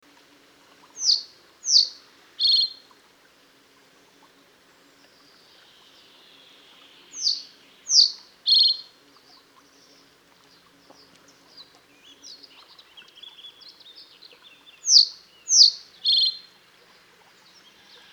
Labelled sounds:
Common Reed Bunting (Emberiza schoeniclus)
- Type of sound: song
- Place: Kråks skjutfält, Karlsborg, Västergötland, Sweden
- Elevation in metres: 100
- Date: 2012-06-23 10:18